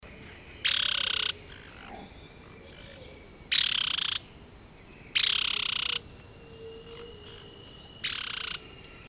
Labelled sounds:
Rufous-capped Spinetail (Synallaxis ruficapilla)
- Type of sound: song
- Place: Parque Estadual Mata dos Godoy, Brazil
- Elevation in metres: 600
- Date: 2014-10-15 07:20